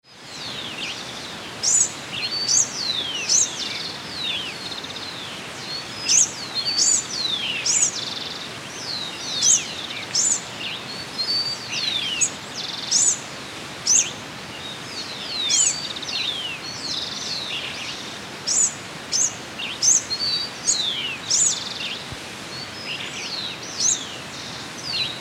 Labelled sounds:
Rufous-chested Tanager (Thlypopsis ornata)
- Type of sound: dawn song
- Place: Azuay: Napa, Ecuador
- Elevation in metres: 1960
- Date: 2000-04-20